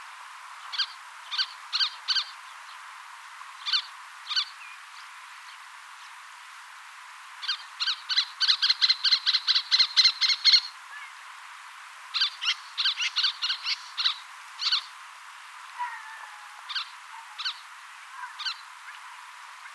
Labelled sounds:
Little Tern (Sternula albifrons)
- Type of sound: call